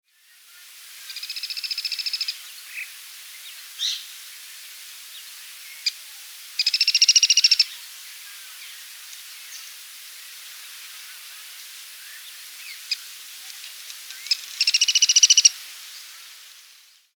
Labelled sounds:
Brown-capped Pygmy Woodpecker (Yungipicus nanus)
- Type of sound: call
- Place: Keoladeo National Park, Rajasthan, India
- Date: 1997-01-23